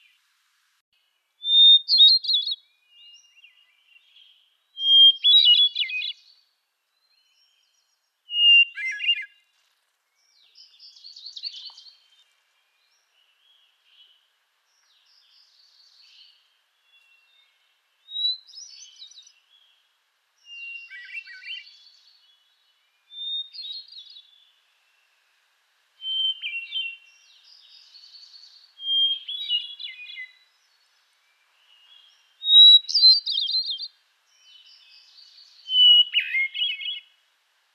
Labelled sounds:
Hermit Thrush (Catharus guttatus)